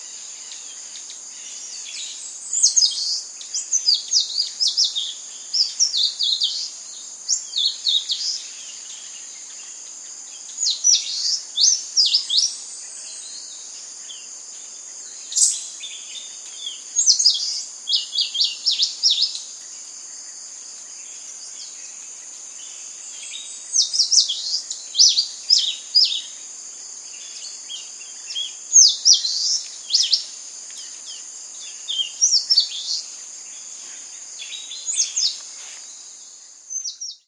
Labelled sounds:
Eastern Crowned Warbler (Phylloscopus coronatus)
- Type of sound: song